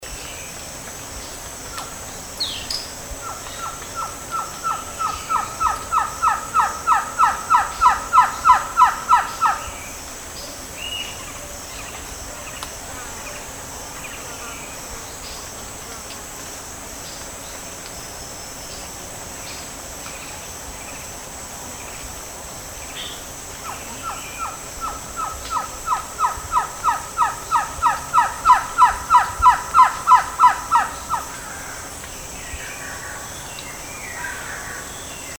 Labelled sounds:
Green-backed Trogon (Trogon viridis)
- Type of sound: canto
- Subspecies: viridis
- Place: Sítio do Seu Esdras - M. Direita, Porto Velho-RO, Rondônia, Brazil
- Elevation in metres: 90
- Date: 2013-12-09 10:40
- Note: habitat:Amazônia - Terra Firme; recorder:Sony; microphone:Sennheiser ME-066; volume setting:automático; weather:Ensolarado